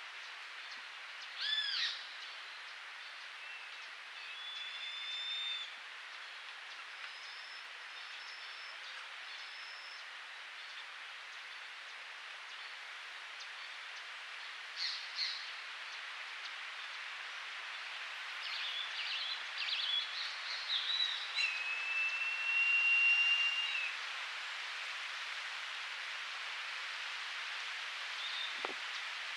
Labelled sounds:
Black-collared Hawk (Busarellus nigricollis)
- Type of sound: song